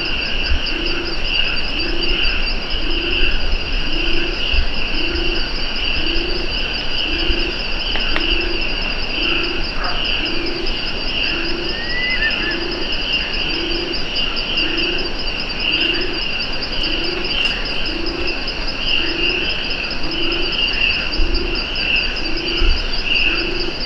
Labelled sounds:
Cream-breasted Fruit Dove (Ptilinopus merrilli)
- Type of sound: song